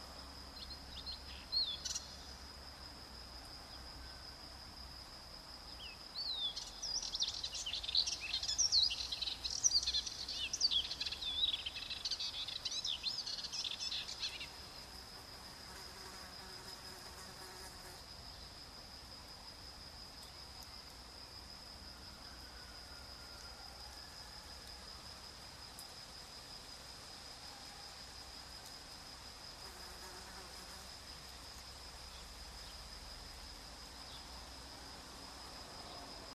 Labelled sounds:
Melodious Warbler (Hippolais polyglotta)
- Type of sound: song